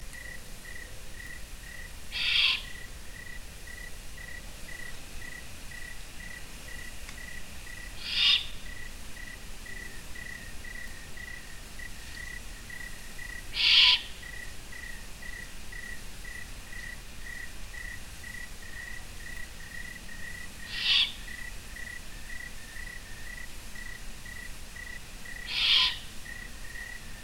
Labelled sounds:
Great Horned Owl (Bubo virginianus)
- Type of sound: call
- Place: Volcán del Fuego, Jalisco 1200 -, Mexico
- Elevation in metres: 2800
- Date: 2002-03-25 20:00